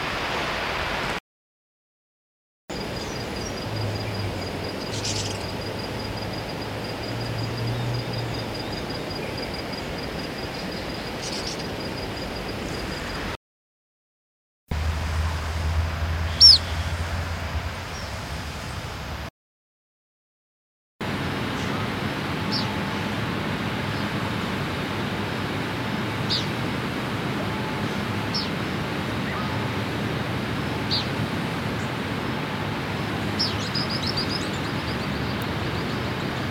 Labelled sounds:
Coopmans's Elaenia (Elaenia brachyptera)
- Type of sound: call